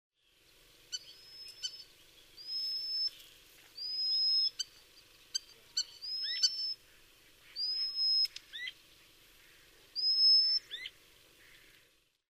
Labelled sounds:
Common Sandpiper (Actitis hypoleucos)
- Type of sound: call
- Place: Sapeliga, White Volta, Upper East, Ghana
- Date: 2022-03-14 10:00